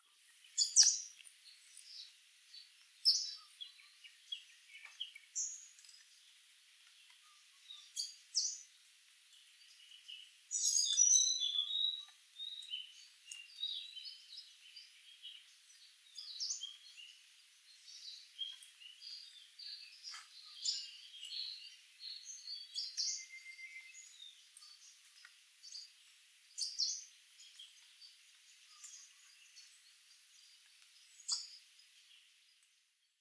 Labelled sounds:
Blyth's Leaf Warbler (Phylloscopus reguloides)
- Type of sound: call
- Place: Pha Ngern valley and viewpoint, Vang Vieng, Vientiane Province, Laos
- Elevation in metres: 500
- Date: 2021-01-07 08:00
- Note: Only seen briefly and very poorly; ID primarily based on sound recording (though not 100% sure Claudia's Leaf Warbler can be excluded - comments welcome). Background flycatcher is probably Hainan Blue Flycatcher